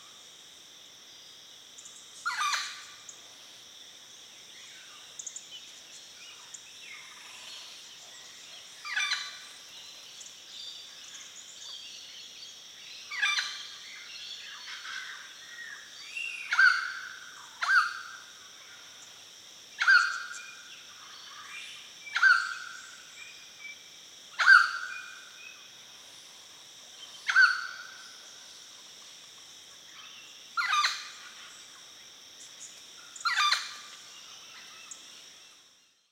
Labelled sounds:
Noisy Friarbird (Philemon corniculatus)
- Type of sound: call